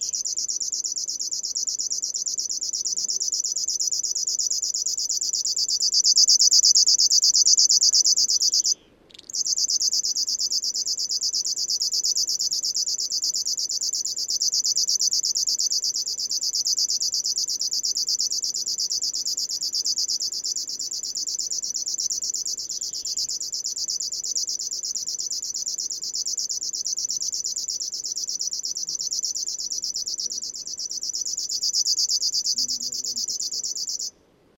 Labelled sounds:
River Warbler (Locustella fluviatilis)
- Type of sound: song